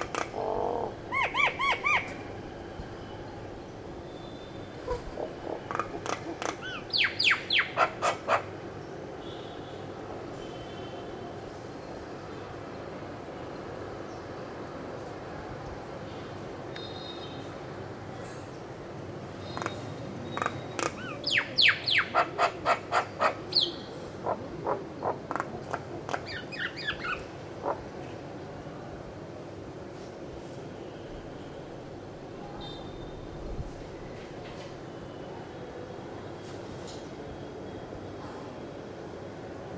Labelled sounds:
Common Myna (Acridotheres tristis)
- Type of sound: song